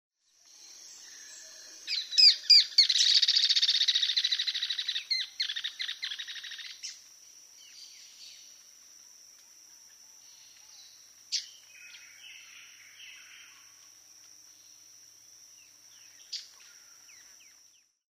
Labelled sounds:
Orinoco Softtail (Thripophaga cherriei)
- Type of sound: call, song
- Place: Matraca trail, Inirida, Guainia, Colombia
- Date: 2021-11-21 06:30